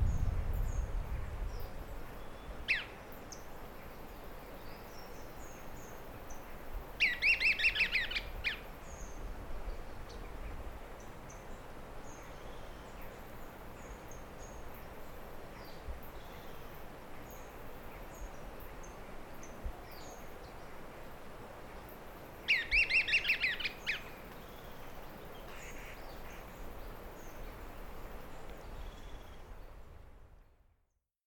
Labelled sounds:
Black-capped Piprites (Piprites pileata)
- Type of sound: song